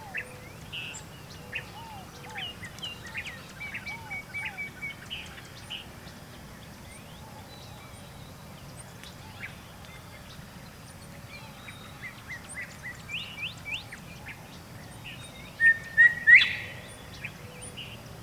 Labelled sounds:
Banded Wren (Thryophilus pleurostictus)